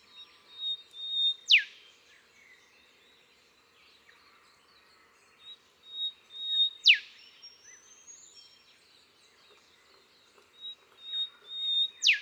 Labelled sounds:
Australian Golden Whistler (Pachycephala pectoralis)
- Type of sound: song